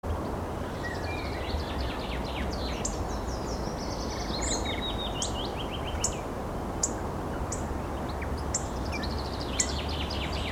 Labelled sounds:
Hawfinch (Coccothraustes coccothraustes)
- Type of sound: call, song
- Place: Cheboksary, Gorod Cheboksary, Chuvashia Republic, Russian Federation
- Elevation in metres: 120
- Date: 2021-05-07 13:00